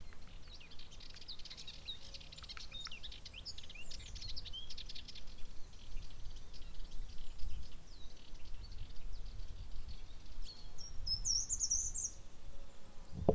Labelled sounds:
Sardinian Warbler (Curruca melanocephala)
- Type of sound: call
- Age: adult
- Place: Herdade do Zambujal, Portugal
- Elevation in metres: 10
- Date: 2023-03-19 11:24